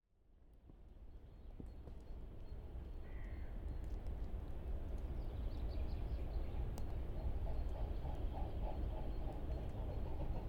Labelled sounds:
Mute Swan (Cygnus olor)
- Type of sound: Wingbeats
- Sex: female, male
- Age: adult
- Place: Tyresta National Park, Sweden
- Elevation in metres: 70
- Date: 2024-04-06 06:30
- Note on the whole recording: Pair flying past